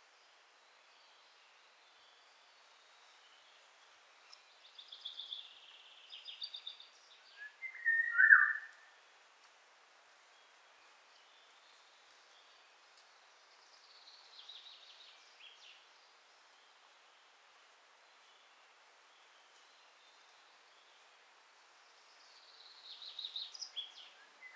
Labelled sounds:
Eurasian Golden Oriole (Oriolus oriolus)
- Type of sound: song